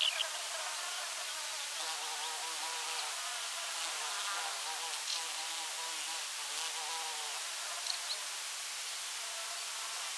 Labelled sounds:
Western Black-eared Wheatear (Oenanthe hispanica)